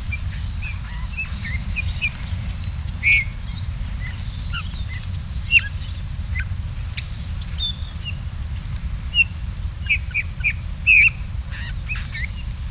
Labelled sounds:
Eurasian Bullfinch (Pyrrhula pyrrhula)